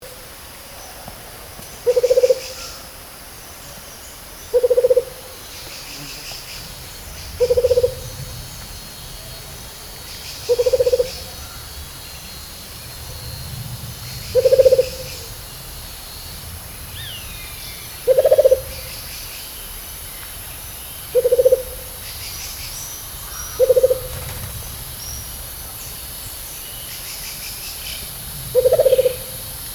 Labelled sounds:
Rufous-capped Motmot (Baryphthengus ruficapillus)
- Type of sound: call
- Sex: male
- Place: Reserva Ecológica de Guapi Açu (REGUA), RJ, Brazil
- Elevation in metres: 30
- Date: 2017-10-05 09:00
- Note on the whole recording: One of a pair, presumed male based on lower pitch of call, about 40ft away in early successional Atlantic rain forest